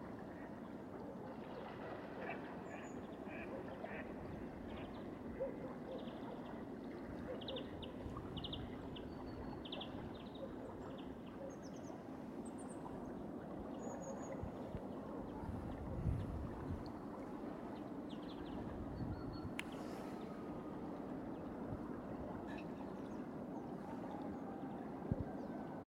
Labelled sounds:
Mallard (Anas platyrhynchos)
- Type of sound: call